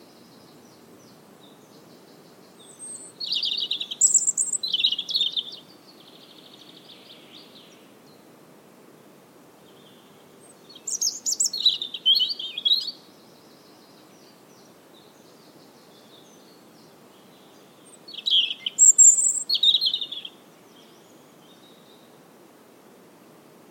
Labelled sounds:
European Robin (Erithacus rubecula)
- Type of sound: song